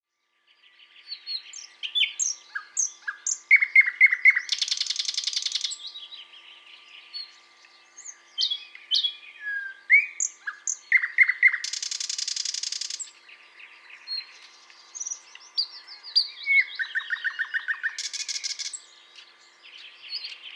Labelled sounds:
Thrush Nightingale (Luscinia luscinia)
- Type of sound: call, song
- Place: Skogsby, Mörbylånga Municipality, Kalmar län, Sweden
- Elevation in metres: 40
- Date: 2022-05-22 17:35